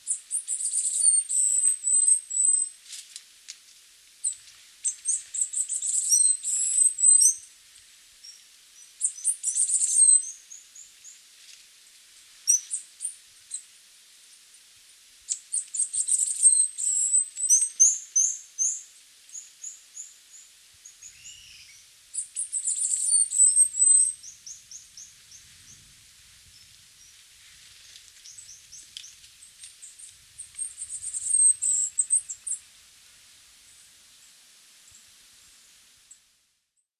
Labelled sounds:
Masked Flowerpiercer (Diglossa cyanea)
- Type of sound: song